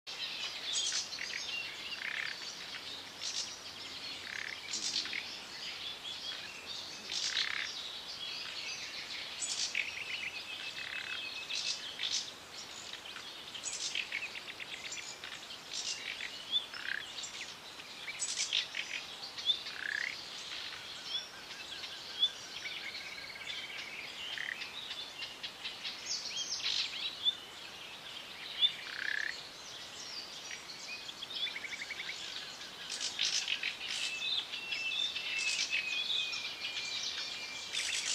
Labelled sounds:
Common Nightingale (Luscinia megarhynchos)
- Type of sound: begging call, call
- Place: corredor verde del guadiamar, sevilla, andalucía, Spain
- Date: 2015-05-29